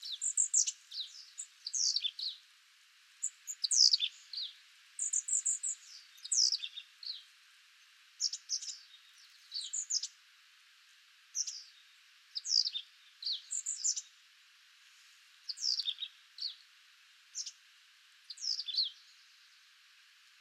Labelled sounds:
Mexican Chickadee (Poecile sclateri)